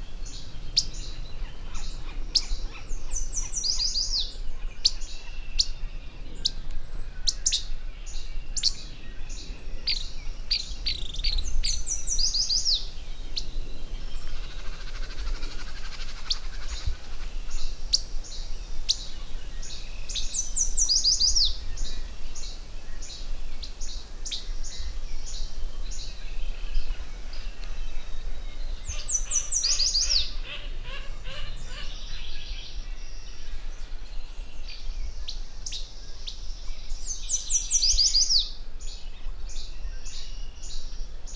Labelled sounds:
American Yellow Warbler (Setophaga aestiva)
- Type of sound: song